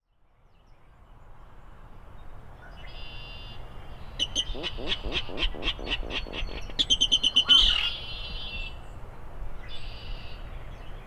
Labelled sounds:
Virginia Rail (Rallus limicola)
- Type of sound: call
- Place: Bethayres (near Bryn Athyn), Montgomery County, Pennsylvania, United States
- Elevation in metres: 40
- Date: 2024-03-24 07:08